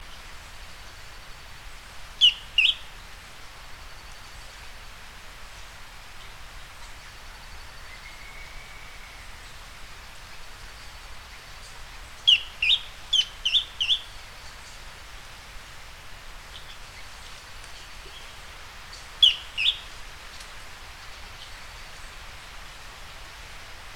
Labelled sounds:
Ferruginous Antbird (Drymophila ferruginea)
- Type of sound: song
- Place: Ubatuba - Pica Pau area, Sao Paulo, Brazil
- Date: 2004-07-25 09:45
- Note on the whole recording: ID certainty 100%. (Archiv. tape 324 side A track 25 seq. A)